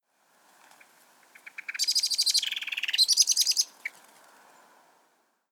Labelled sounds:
Common Blackbird (Turdus merula)
- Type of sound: call
- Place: Payrin-Augmontel, Tarn, Occitanie, France
- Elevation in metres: 320
- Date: 2020-04-19 18:50